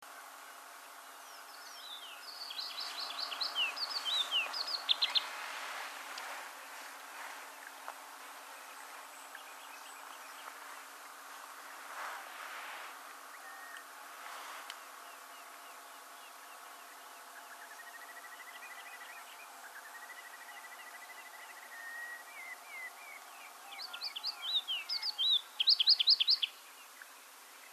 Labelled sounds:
Redthroat (Pyrrholaemus brunneus)
- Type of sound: song
- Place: Nallan Station, Australia
- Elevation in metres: 450
- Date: 2009-10-19